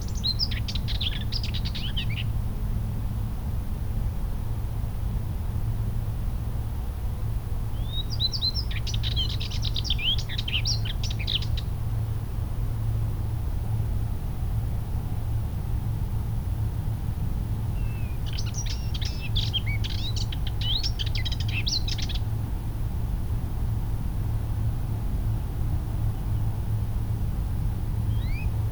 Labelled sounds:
Eastern Subalpine Warbler (Curruca cantillans)
- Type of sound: song